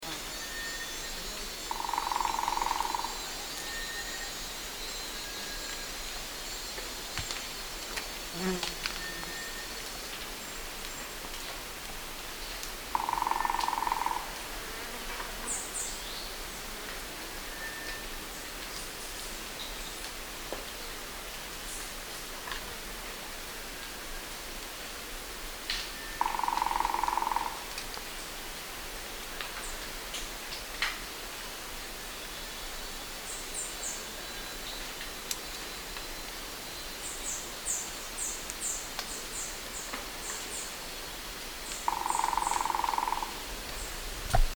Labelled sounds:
Chestnut Woodpecker (Celeus elegans)
- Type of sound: drumming
- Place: Baures, Itenez, Beni Department, Bolivia
- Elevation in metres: 170
- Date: 2019-12-24 11:00